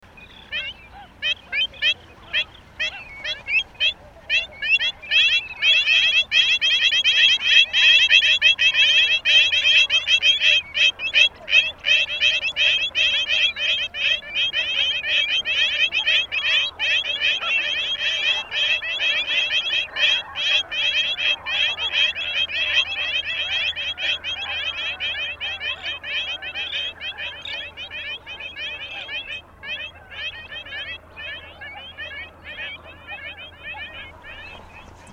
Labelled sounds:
Andean Avocet (Recurvirostra andina)
- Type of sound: call
- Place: Lago Uru Uru, Oruro, Bolivia
- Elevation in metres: 3700
- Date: 2013-08-22 07:30
- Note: calls from a flock of 20 or so birds flushing off the edge of the lake in front of me